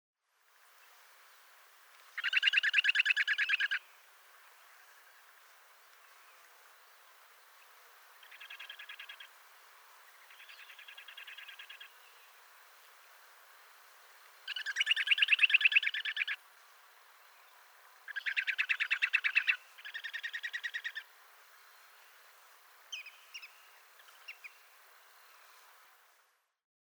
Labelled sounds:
Lesser Yellowlegs (Tringa flavipes)
- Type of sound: call
- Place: Biolab Road, Canaveral National Seashore, Brevard County, Florida, United States
- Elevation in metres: 0
- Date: 2013-11-01 10:21